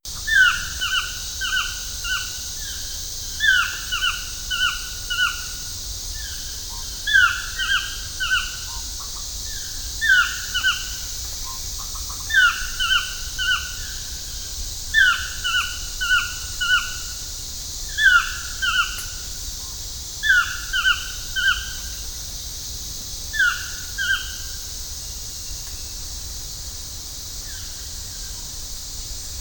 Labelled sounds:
Yellow-throated Toucan (Ramphastos ambiguus)
- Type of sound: song
- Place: Pipeline Road, Soberania National Park, Panama
- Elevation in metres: 70
- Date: 2017-06-28 09:02
- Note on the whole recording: Toucan was perched high in a tree above me; a second one was perched elsewhere, out of view. Recording was normalized to -3 dB